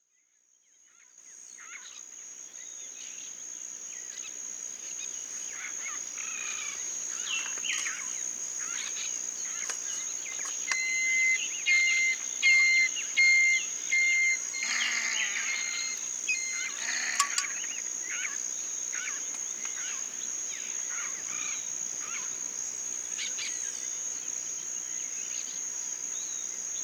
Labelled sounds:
Whistling Heron (Syrigma sibilatrix)
- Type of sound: song
- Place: Finca La Envidia, Vereda Puna Puna, Tame, Arauca, Colombia
- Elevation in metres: 305
- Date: 2015-04-03 06:05